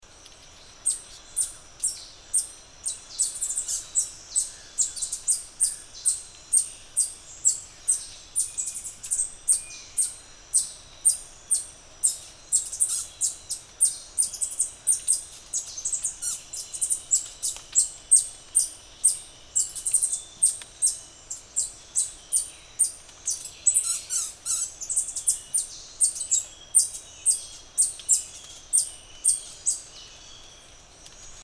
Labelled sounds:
White-tipped Sicklebill (Eutoxeres aquila)
- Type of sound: song
- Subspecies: heterurus
- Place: Trail to the Rio Mira 4 km. west of Alto Tambo, Esmeraldas, Ecuador
- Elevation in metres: 680
- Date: 2011-07-30 07:40